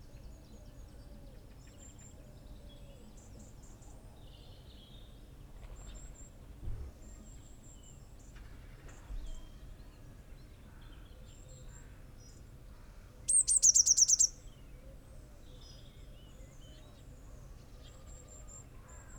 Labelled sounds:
Eurasian Blue Tit (Cyanistes caeruleus)